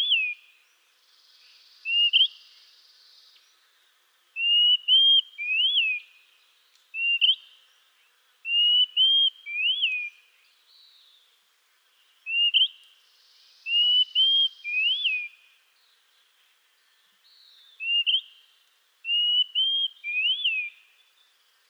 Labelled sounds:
Greater Pewee (Contopus pertinax)
- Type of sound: song